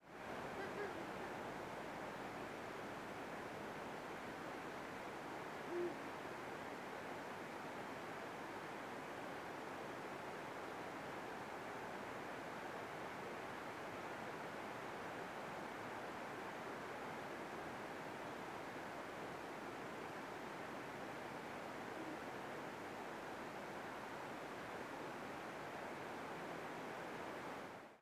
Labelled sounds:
Eurasian Eagle-Owl (Bubo bubo)
- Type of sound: call, song
- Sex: male
- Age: adult
- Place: Alvadia, Ribeira de Pena, Vila Real, Portugal
- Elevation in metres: 900
- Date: 2021-11-30 18:00